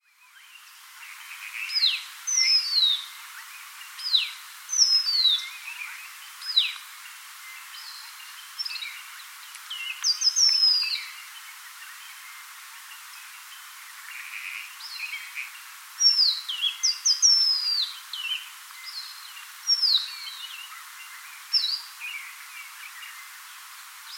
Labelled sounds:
Mountain Wagtail (Motacilla clara)
- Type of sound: song
- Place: Near Martindale, Eastern Cape, South Africa
- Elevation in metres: 240
- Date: 2016-08-27 08:49